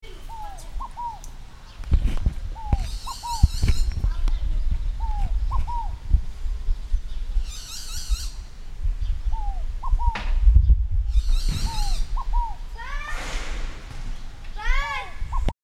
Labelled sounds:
Boat-billed Flycatcher (Megarynchus pitangua)
- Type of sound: call
- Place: Iporá, State of Goiás, Brazil
- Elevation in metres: 600
- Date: 2015-05-31 11:30
- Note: Recorded at AABB's club. I thank Lenisa, Alice and Lucas by the company